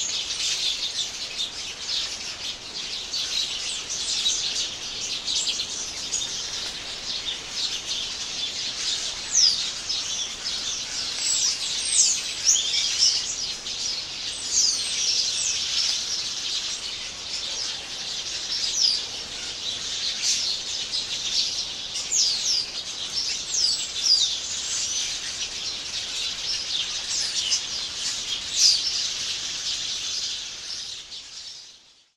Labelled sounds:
House Sparrow (Passer domesticus)
- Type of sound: call